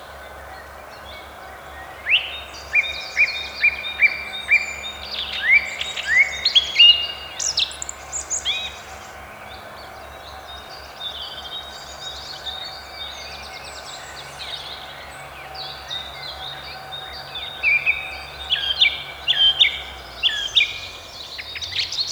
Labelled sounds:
Song Thrush (Turdus philomelos)
- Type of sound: song